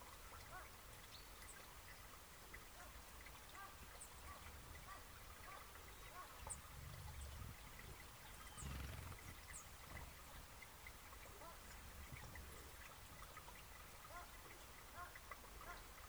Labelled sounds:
Spanish Imperial Eagle (Aquila adalberti)